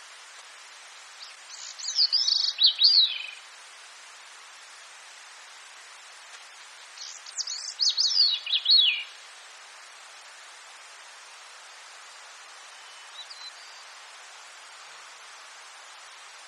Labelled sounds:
Grey-cheeked Thrush (Catharus minimus)
- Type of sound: song